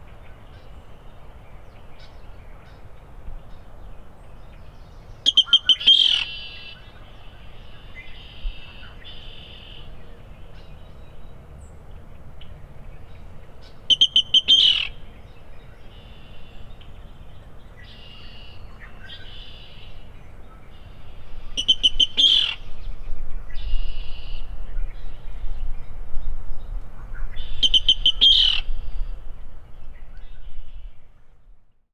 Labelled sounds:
Virginia Rail (Rallus limicola)
- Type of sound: call